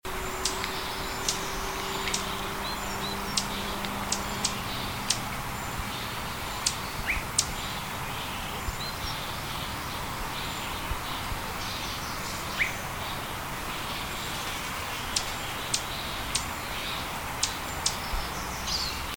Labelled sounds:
Anna's Hummingbird (Calypte anna)
- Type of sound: Recorded on a Marantz PMD661 recorder using a Sennheiser ME66 microphone. playback-used:no